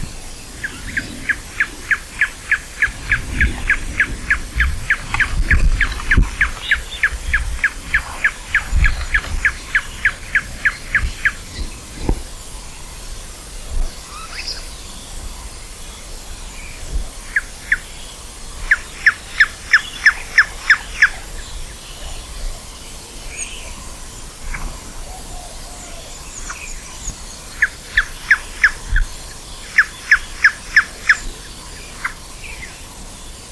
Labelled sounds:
Southern White-fringed Antwren (Formicivora grisea)
- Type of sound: song